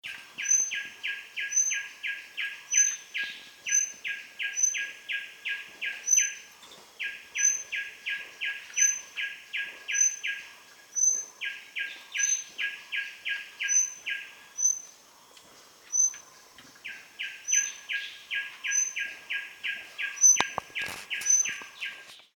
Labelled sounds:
Pin-striped Tit-Babbler (Mixornis gularis)
- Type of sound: call
- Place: Dosdewa Forest Trail, Karimganj, Assam, India
- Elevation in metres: 80
- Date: 2018-11-11 15:00